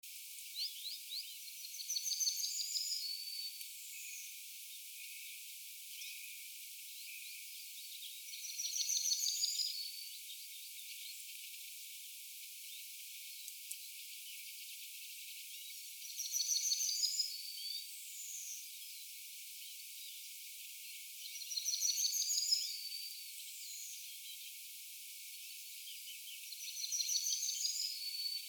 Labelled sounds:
Yellowhammer (Emberiza citrinella)
- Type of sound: song
- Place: Urzhumka, Zvenigovsky District, Mari El Republic, Russian Federation
- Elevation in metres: 60
- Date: 2014-03-30 10:00